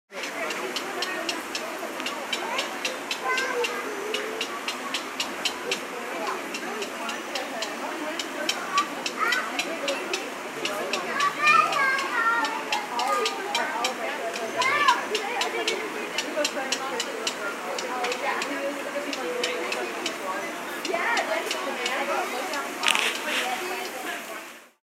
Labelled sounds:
Black-crowned Night Heron (Nycticorax nycticorax)
- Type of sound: call
- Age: juvenile
- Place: San Diego Safari Park, Escondido, San Diego County, California, United States
- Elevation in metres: 160
- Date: 2016-04-15 12:00
- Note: Juvenile calling in nest, with no adult present. Nest of wild bird constructed in a bamboo thicket, adjacent to an outdoor cafe inside the San Diego Safari Park (a zoo). Low-end and extreme high-end noise is filtered